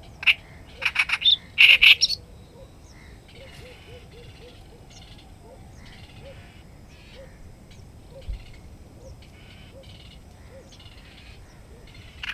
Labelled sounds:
Clamorous Reed Warbler (Acrocephalus stentoreus)
- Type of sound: call